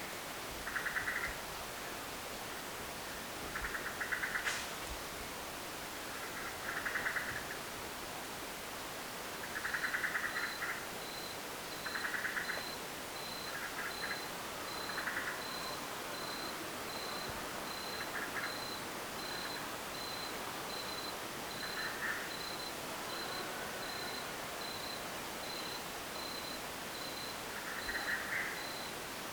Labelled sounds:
Little Greenbul (Eurillas virens)